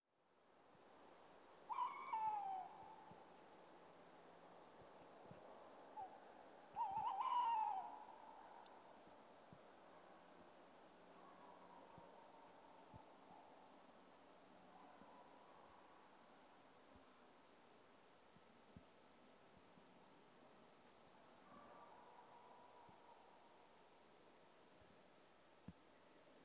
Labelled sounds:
Tawny Owl (Strix aluco)
- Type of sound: song
- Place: Gmina Klwów (near Ligęzów), przysuski, Mazowieckie, Poland
- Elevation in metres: 130
- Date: 2020-07-07 22:00